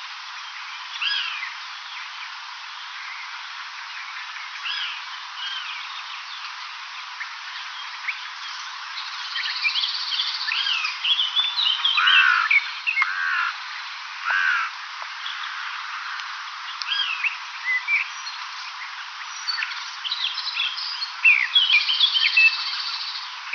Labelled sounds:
Eurasian Blackcap (Sylvia atricapilla)
- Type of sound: song